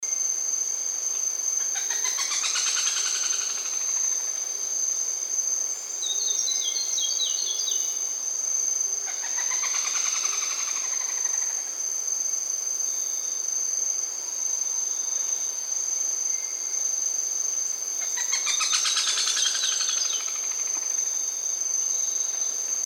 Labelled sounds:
Yellow-billed Malkoha (Rhamphococcyx calyorhynchus)
- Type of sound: song
- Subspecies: calyorhynchus
- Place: Pos 2, Route to Mekongga, Wawo, North Kolaka Regency, South East Sulawesi, Indonesia
- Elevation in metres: 800
- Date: 2020-09-16 11:28